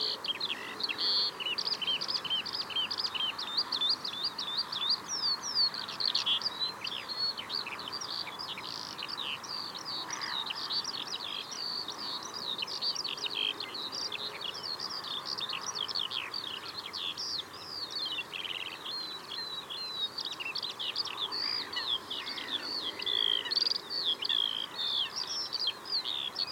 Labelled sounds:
Eurasian Skylark (Alauda arvensis)
- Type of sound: song